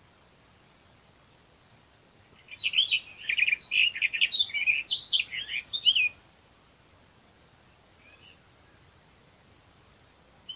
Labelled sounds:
Barred Warbler (Curruca nisoria)
- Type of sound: song